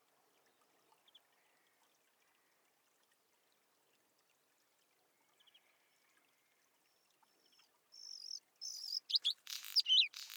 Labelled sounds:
Bluethroat (Luscinia svecica)
- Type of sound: song
- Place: Pecq, Hainaut, Région wallonne, Belgium
- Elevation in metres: 20
- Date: 2016-04-01 06:30